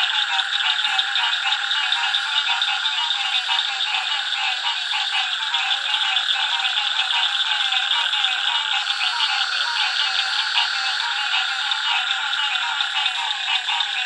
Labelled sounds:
North American Green Treefrog (Dryophytes cinereus)
- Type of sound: advertisement call